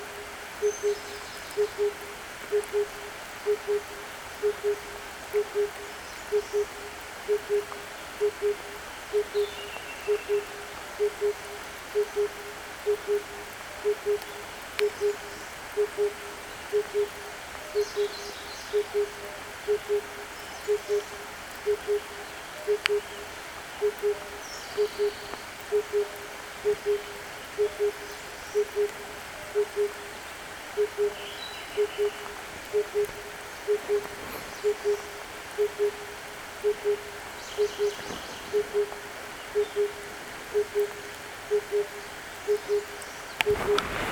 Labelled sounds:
Oriental Cuckoo (Cuculus optatus)
- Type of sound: song